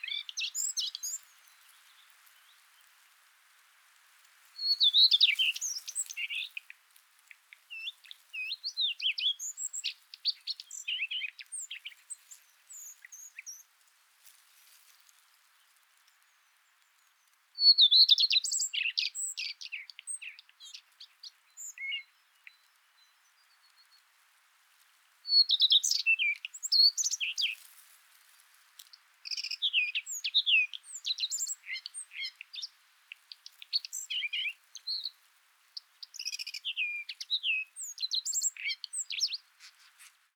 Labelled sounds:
Common Redstart (Phoenicurus phoenicurus)
- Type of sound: song